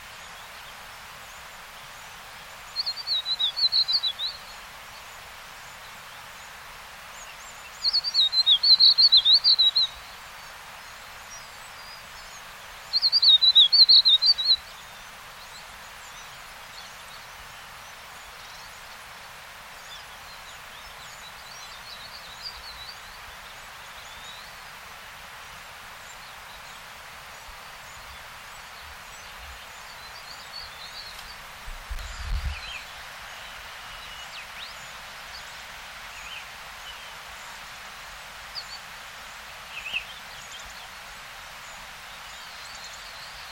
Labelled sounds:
Verditer Flycatcher (Eumyias thalassinus)
- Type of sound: song
- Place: Longcanggou, Yingjing, Sichuan, China
- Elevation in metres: 1800
- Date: 2015-06-10 15:30